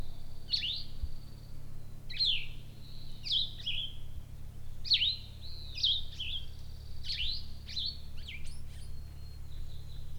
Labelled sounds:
Cassin's Vireo (Vireo cassinii)
- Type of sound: song
- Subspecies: cassinii
- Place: Carman Valley, Sierra County, California, United States
- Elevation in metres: 1520
- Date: 2010-06-14 07:15